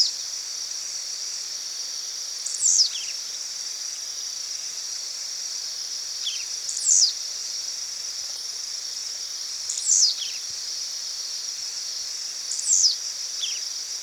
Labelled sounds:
Blue-black Grassquit (Volatinia jacarina)
- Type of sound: song